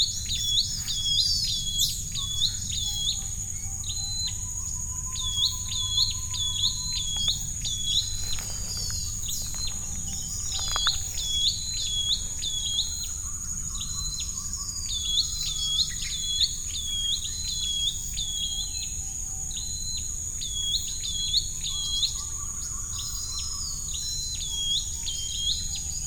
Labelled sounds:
Dark-necked Tailorbird (Orthotomus atrogularis)
- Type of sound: song
- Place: Kuala Balai Peatswamp, Brunei
- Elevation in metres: 10
- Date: 2019-03-26 07:30